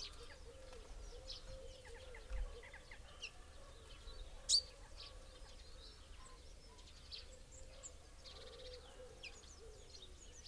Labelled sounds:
Common Chaffinch (Fringilla coelebs)
- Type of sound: call